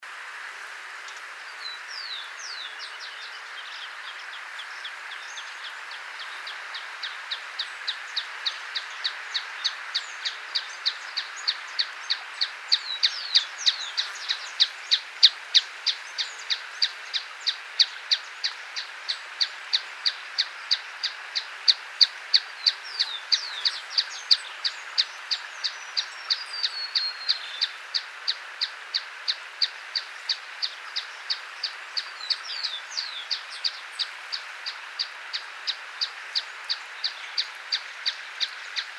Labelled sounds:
Planalto Tapaculo (Scytalopus pachecoi)
- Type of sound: song
- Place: Morro da Igreja, Urubici, Santa Catarina, Brazil
- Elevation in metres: 1700
- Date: 2002-11-28 11:37
- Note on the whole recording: Morro da Igreja. Montane scrub. Response to pre-recorded tape